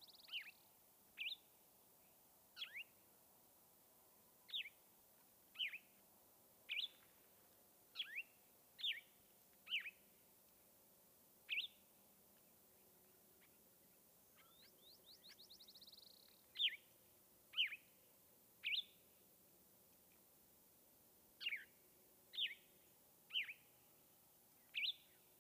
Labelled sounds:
Grey Vireo (Vireo vicinior)
- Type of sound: song